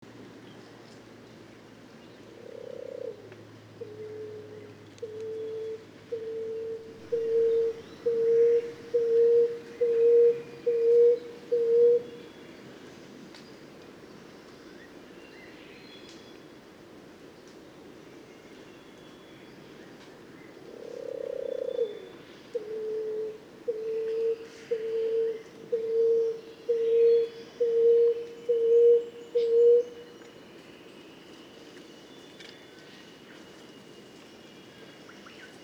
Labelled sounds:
Pacific Emerald Dove (Chalcophaps longirostris)
- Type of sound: song
- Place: Benaraby, Queensland, Australia
- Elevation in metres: 50
- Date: 2011-10-28 09:30